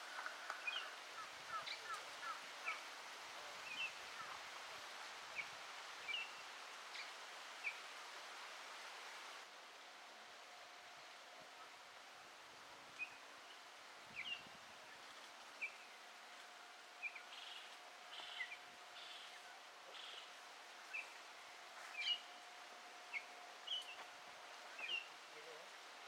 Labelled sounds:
Baltimore Oriole (Icterus galbula)
- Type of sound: song
- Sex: male
- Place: Montibelli, Nicaragua
- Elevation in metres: 380
- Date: 2017-03-12 08:00